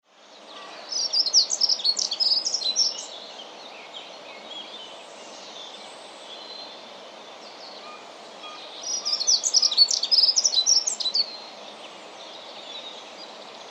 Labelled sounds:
Dunnock (Prunella modularis)
- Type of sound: song
- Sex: male
- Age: adult
- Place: Sisalde, Ames, A Coruña, Galicia, Spain
- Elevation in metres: 30
- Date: 2022-02-19 11:00